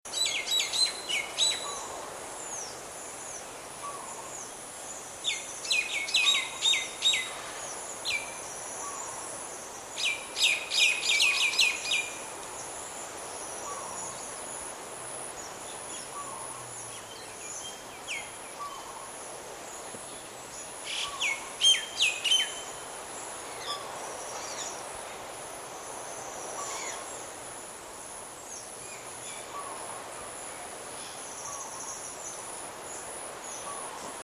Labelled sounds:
Common Myna (Acridotheres tristis)
- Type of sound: song
- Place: hrs Seychelles Baie Beau Vallon, Mahe, Seychelles
- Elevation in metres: 5
- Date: 2012-04-22 09:35